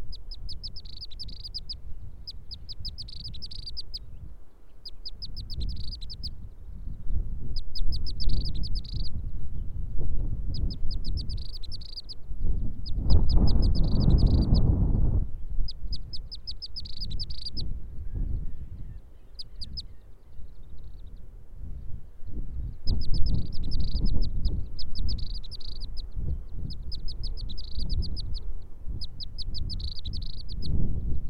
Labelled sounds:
Buff-winged Cinclodes (Cinclodes fuscus)
- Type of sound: song